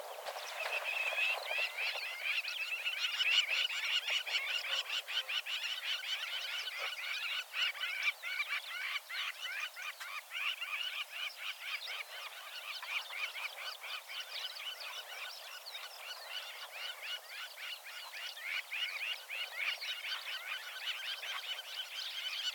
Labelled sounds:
Crowned Lapwing (Vanellus coronatus)
- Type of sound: alarm call, flight call
- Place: Ngorongoro, Arusha Region, Tanzania
- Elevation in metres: 1600
- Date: 2018-06-12 16:00
- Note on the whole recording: Alarm calls during the overflight by a Circaetus pectoralis